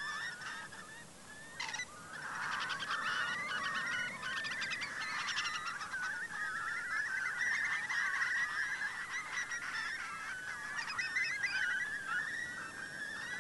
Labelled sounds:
Eurasian Whimbrel (Numenius phaeopus)
- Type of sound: chatter